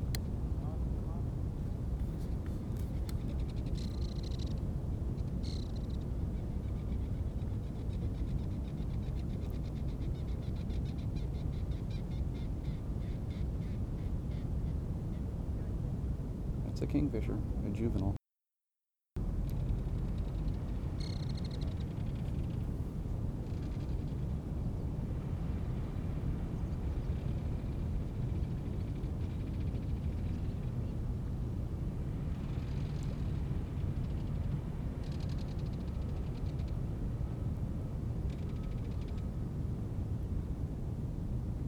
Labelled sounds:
Belted Kingfisher (Megaceryle alcyon)